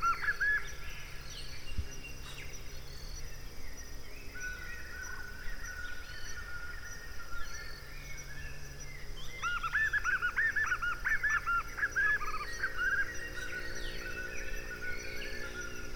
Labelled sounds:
White-eared Puffbird (Nystalus chacuru)
- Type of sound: song